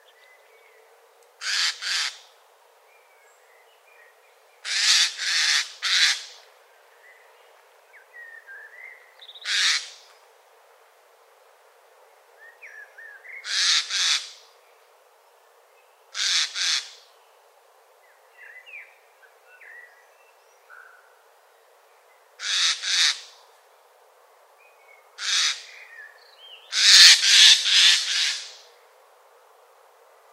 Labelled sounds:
Eurasian Jay (Garrulus glandarius)